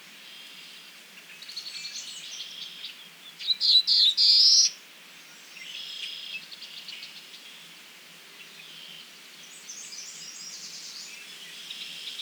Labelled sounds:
Black-throated Blue Warbler (Setophaga caerulescens)
- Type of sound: song